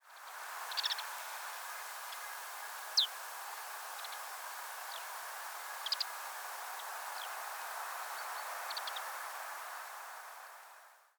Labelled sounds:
Lapland Longspur (Calcarius lapponicus)
- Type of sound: flight call
- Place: Vuosaari, Helsinki, Uusimaa, Finland
- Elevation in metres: 40
- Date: 2021-09-06 09:00